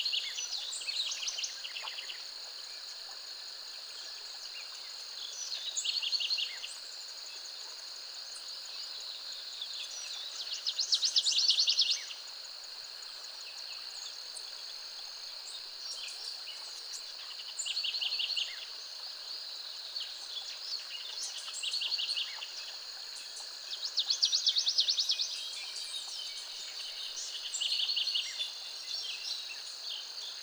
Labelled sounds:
Hooded Yellowthroat (Geothlypis nelsoni)
- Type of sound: song